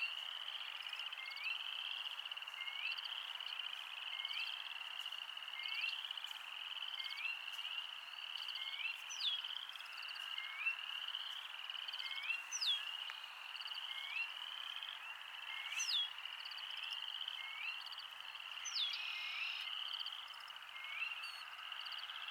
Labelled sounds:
Sora (Porzana carolina)
- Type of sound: song